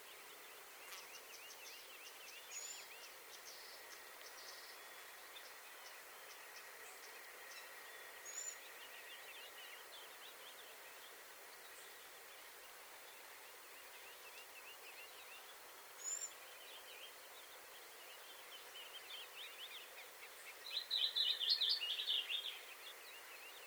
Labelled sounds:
Masked Yellowthroat (Geothlypis aequinoctialis)
- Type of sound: song